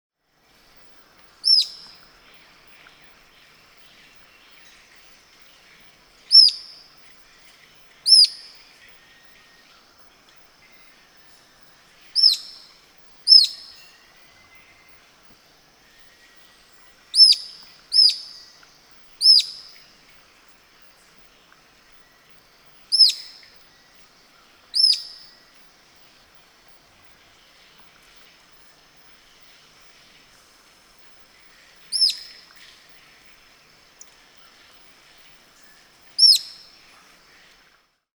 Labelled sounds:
Sulphury Flycatcher (Tyrannopsis sulphurea)
- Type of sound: call
- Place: Cristalino Jungle Lodge, MT, Brazil
- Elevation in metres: 200
- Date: 2011-08-19 6:40